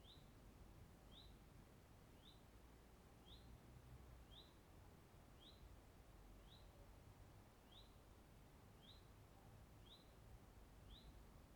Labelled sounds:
Common Chiffchaff (Phylloscopus collybita)
- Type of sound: call